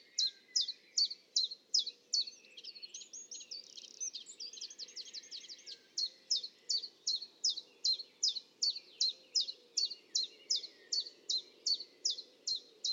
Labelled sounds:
Common Chiffchaff (Phylloscopus collybita)
- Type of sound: song